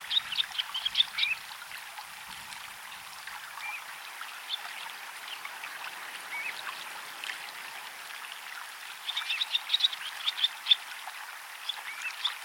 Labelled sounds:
Purple Sandpiper (Calidris maritima)
- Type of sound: call
- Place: Hotellneset, Longyearbyen, Norway
- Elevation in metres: 10
- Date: 2012-08-12 14:00
- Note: Feeding of several birds along a small stream